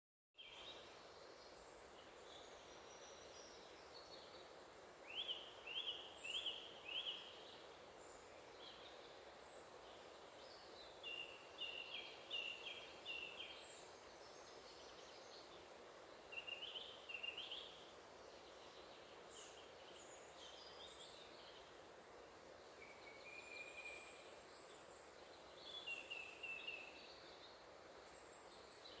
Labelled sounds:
Song Thrush (Turdus philomelos)
- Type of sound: song
- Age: adult
- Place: San Giovanni in Fiore, Province of Cosenza, Calabria, Italy
- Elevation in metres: 1600
- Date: 2021-06-06 17:56
- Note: m.pie. - vic.caser